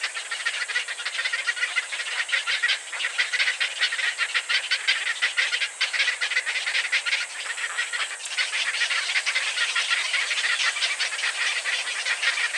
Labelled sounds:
Black-headed Heron (Ardea melanocephala)